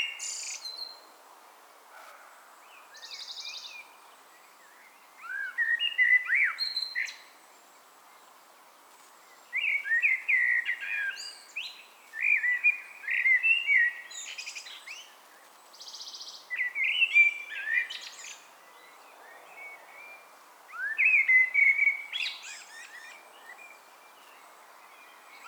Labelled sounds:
Common Blackbird (Turdus merula)
- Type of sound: song